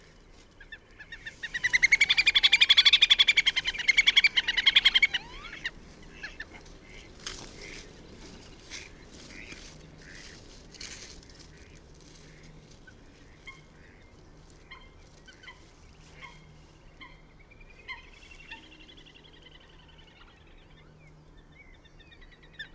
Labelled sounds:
Little Grebe (Tachybaptus ruficollis)
- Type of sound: song
- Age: adult
- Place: Kölja våtmark, Trensum, Blekinge län, Sweden
- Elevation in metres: 10
- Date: 2020-04-06 11:00